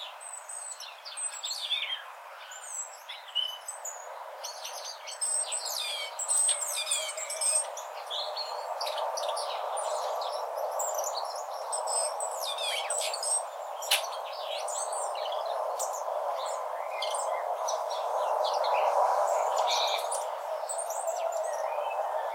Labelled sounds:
Great Tit (Parus major)
- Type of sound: song